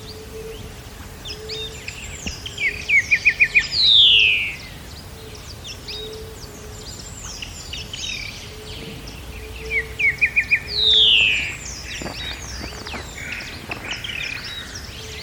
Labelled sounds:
Blue-grey Saltator (Saltator coerulescens)
- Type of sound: song